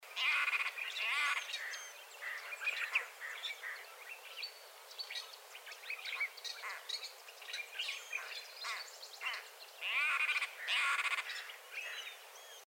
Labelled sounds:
Broad-billed Roller (Eurystomus glaucurus)
- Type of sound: call
- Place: Marloth Park, Mpumalanga, South Africa
- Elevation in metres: 240
- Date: 2018-11-19 16:30